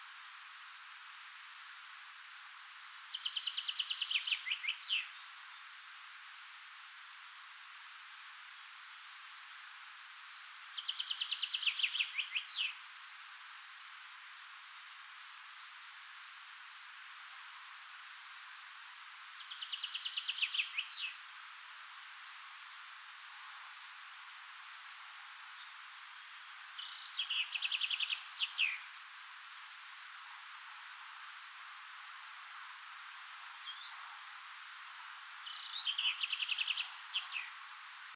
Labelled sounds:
Common Chaffinch (Fringilla coelebs)
- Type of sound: song